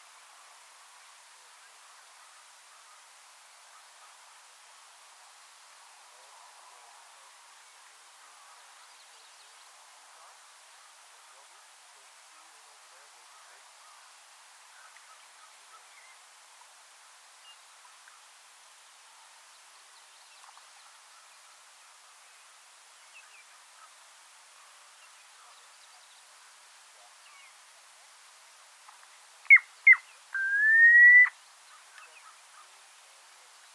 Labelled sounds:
Piping Plover (Charadrius melodus)
- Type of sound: call